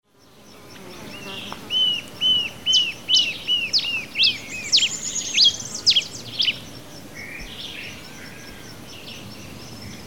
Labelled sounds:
Narrow-billed Woodcreeper (Lepidocolaptes angustirostris)
- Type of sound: song
- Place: Santiago del Estero: Destacamento El Guayacán, PN Copo, Argentina
- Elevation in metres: 180
- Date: 2021-11-14 06:14